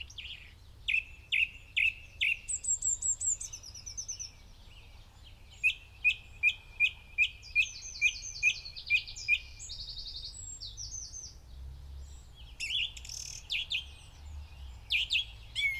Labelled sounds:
Song Thrush (Turdus philomelos)
- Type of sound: song